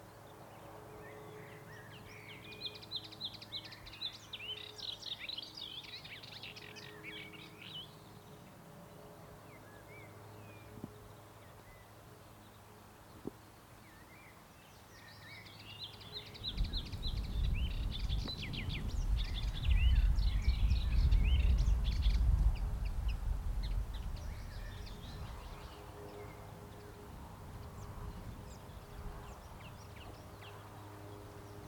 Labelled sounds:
Melodious Warbler (Hippolais polyglotta)
- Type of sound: song
- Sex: male
- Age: adult
- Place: Arrondissement d'Abbeville (near Noyelles-sur-Mer), Somme, Hauts-de-France, France
- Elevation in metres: 10
- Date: 2022-05-28 10:07